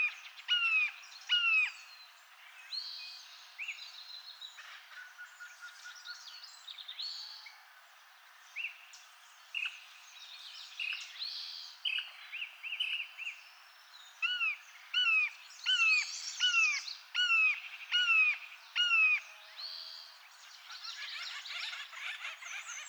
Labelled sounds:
Red-shouldered Hawk (Buteo lineatus)
- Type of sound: call